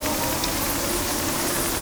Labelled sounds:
Brown Long-eared Bat (Plecotus auritus)
- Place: Eka, Trögden, Uppland, Sweden
- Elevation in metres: 0
- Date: 2022-09-23 19:14